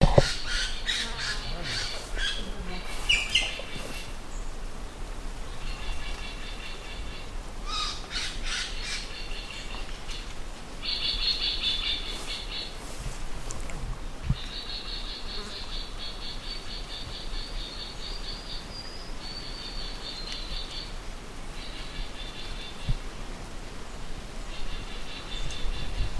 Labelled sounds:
Sooty Honeyeater (Melionyx fuscus)
- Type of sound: call
- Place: Road to Lake Habbema c3300m, Indonesia
- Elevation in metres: 2000
- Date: 2017-10-17 09:30
- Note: Around km 19on the road to habbema lake